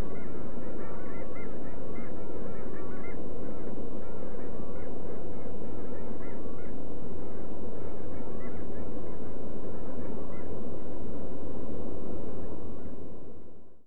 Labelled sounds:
Long-tailed Duck (Clangula hyemalis)
- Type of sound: nocturnal flight call